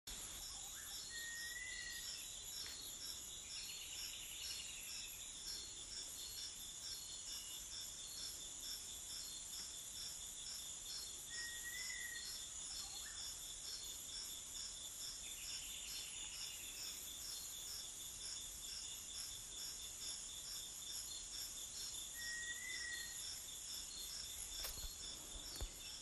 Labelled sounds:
Little Tinamou (Crypturellus soui)
- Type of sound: song
- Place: Vegachí, Antioquia, Colombia
- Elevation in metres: 850
- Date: 2017-04-15 05:00